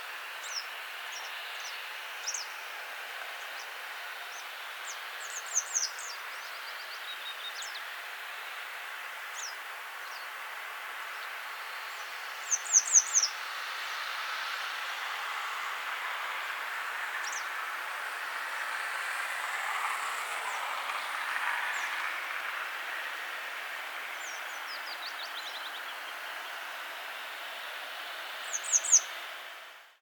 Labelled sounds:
Western Yellow Wagtail (Motacilla flava)